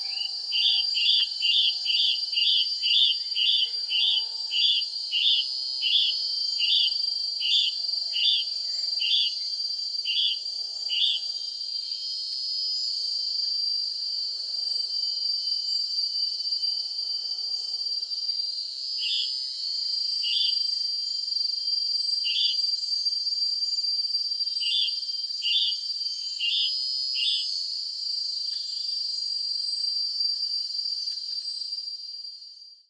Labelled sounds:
Yellow-bellied Bulbul (Alophoixus phaeocephalus)
- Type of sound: call
- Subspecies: phaeocephalus
- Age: adult
- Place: Panti Bird Sanctuary, Johor, Malaysia
- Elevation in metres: 10
- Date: 2024-04-29 10:00